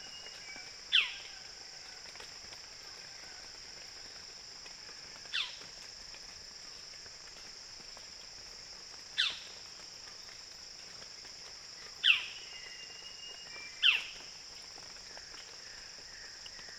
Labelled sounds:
Wilson's Bird-of-paradise (Diphyllodes respublica)
- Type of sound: song